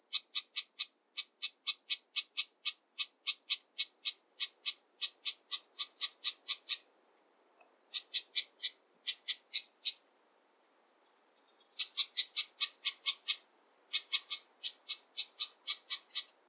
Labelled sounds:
Red-backed Shrike (Lanius collurio)
- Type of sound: alarm call
- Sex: male
- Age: adult
- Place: Oder-Spree (near Spreenhagen), Brandenburg, Germany
- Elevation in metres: 40
- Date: 2022-07-10 05:11